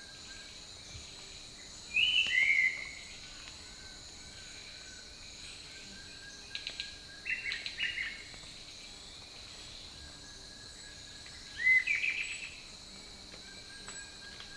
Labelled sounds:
Lawrence's Thrush (Turdus lawrencii)